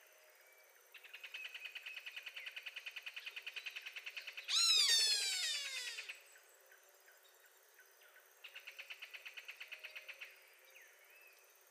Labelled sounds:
Slender-billed Kite (Helicolestes hamatus)
- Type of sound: call